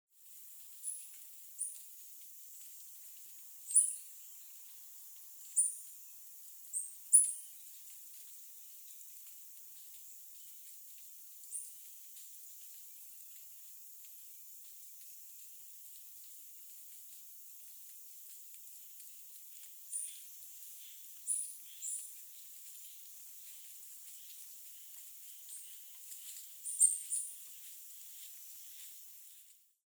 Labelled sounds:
Ovenbird (Seiurus aurocapilla)
- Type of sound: call
- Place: Oak Hammock Trail, Merritt Island NWR, Brevard County, Florida, United States
- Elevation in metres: 0
- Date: 2013-09-03 08:15